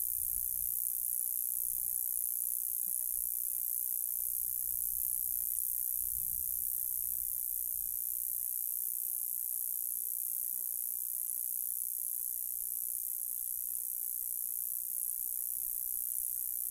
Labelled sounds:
Heath Bushcricket (Gampsocleis glabra)
- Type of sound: calling song